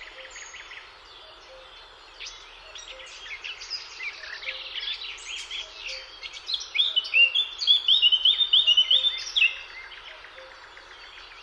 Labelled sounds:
Eurasian Blackcap (Sylvia atricapilla)
- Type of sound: song